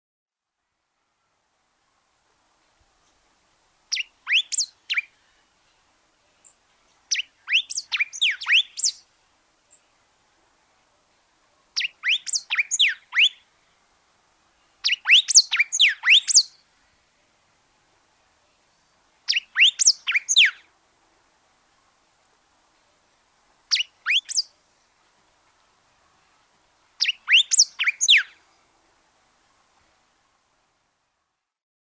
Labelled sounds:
Yellow Cardinal (Gubernatrix cristata)
- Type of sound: song
- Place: Ciudad de Vera, Santa Fe, Argentina
- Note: Cage bird taked from North of Santa Fe. Recorded after playback at Vera town. One bird between three ones